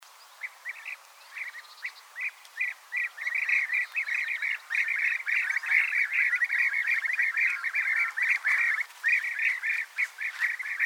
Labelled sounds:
European Bee-eater (Merops apiaster)
- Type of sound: flight call
- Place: Kostrzyneckie Rozlewisko, gryfiński, Województwo zachodniopomorskie, Poland
- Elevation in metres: 0
- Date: 2023-08-14 08:30
- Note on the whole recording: flock ca 70 birds